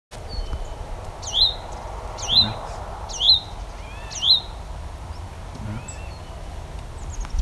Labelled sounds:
Hutton's Vireo (Vireo huttoni)
- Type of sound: song
- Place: Proctor parking and trailhead, Madera Canyon, Arizona, United States
- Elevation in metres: 1400
- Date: 2019-08-24 09:24